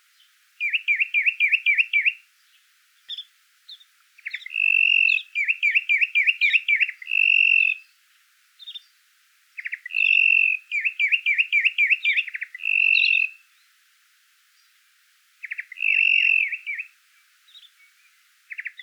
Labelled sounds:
Ashy Tit (Melaniparus cinerascens)